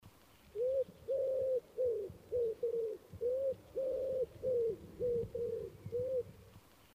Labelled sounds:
Common Wood Pigeon (Columba palumbus)
- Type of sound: song
- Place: Holywell Pond, Northumberland, United Kingdom
- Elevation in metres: 34
- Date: 2012-05-17 19:30